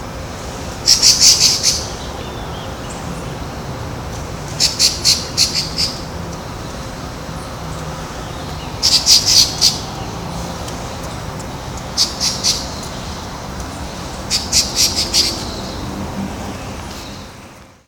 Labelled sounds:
Pale-breasted Thrush (Turdus leucomelas)
- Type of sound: call